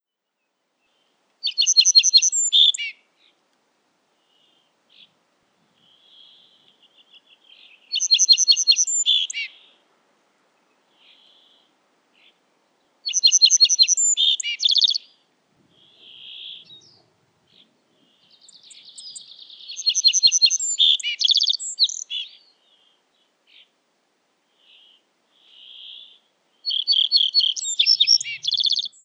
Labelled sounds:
Little Bunting (Emberiza pusilla)
- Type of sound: song
- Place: Gorod Karpinsk, Sverdlovskaya oblast', Russian Federation
- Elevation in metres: 700
- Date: 2018-06-12 12:00
- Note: SNR 60dB (ISO/ITU). Revised edit of XC420695